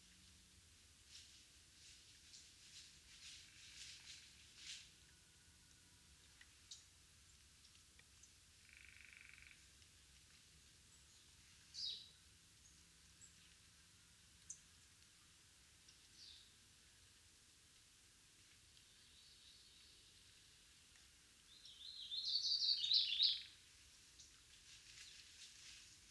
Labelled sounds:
Painted Whitestart (Myioborus pictus)
- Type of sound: song